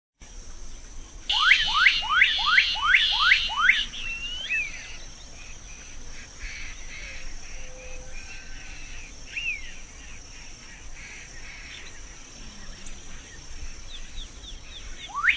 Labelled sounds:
Black-capped Donacobius (Donacobius atricapilla)
- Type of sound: call, song
- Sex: female, male
- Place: Yacuma, Beni Department, Bolivia
- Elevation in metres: 190
- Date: 1998-10-02 06:30
- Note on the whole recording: Calls and possibly songs of 3-4 individuals in a marsh (curichi). In background house wrens and striped cuckoos